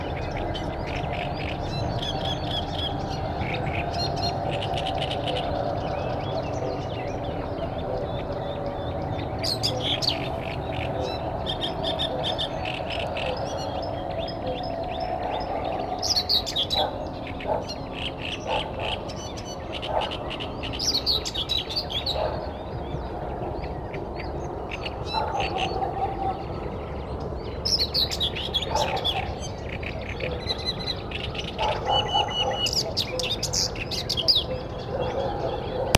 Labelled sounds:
Great Reed Warbler (Acrocephalus arundinaceus)
- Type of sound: song
- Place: Mykolaiv, Mykolaivs'kyi district, Lviv Oblast, Ukraine
- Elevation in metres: 280
- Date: 2023-05-13 06:00